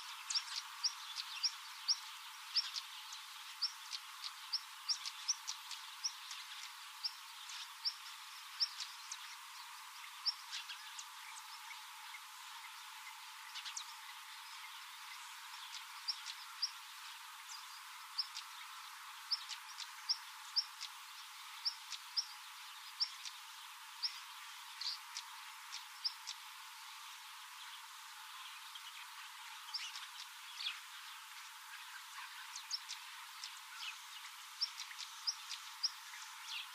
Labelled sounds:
European Stonechat (Saxicola rubicola)